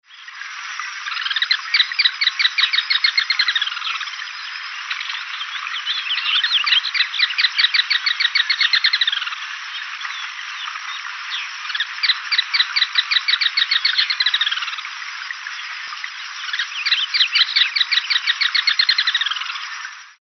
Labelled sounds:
Sulphur-bearded Reedhaunter (Limnoctites sulphuriferus)
- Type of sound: song
- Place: Otamendi, Campana, Buenos Aires, Argentina
- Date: 2001-11-21